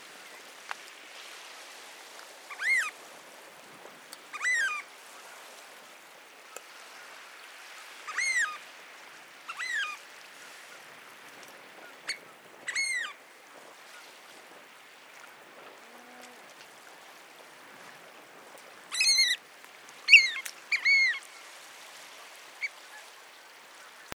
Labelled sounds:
Variable Oystercatcher (Haematopus unicolor)
- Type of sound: call